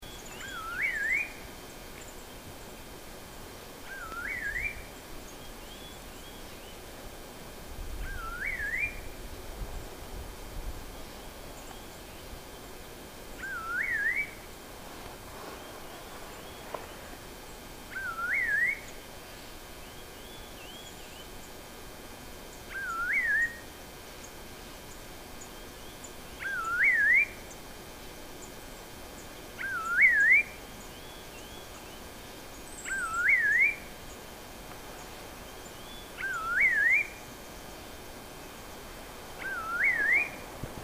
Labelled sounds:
Assam Laughingthrush (Trochalopteron chrysopterum)
- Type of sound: song
- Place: Mount Victoria, Myanmar
- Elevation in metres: 2800
- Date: 2011-01-15 09:00